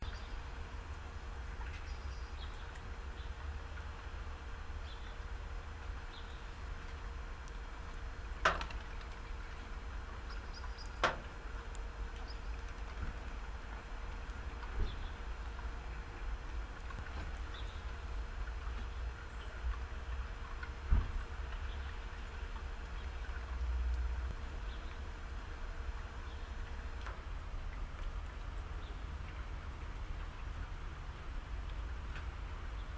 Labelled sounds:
House Sparrow (Passer domesticus)
- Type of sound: call
- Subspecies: domesticus
- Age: adult
- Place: Gmina Kęty (near Kęty), Powiat oświęcimski, Małopolskie, Poland
- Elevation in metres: 280
- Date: 2022-02-02 12:45
- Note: rainy day